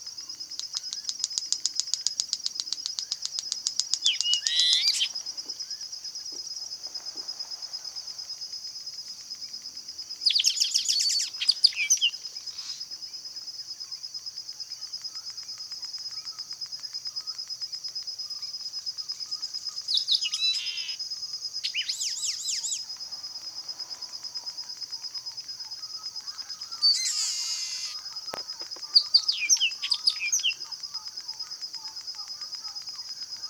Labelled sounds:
Yellow-winged Blackbird (Agelasticus thilius)
- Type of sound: song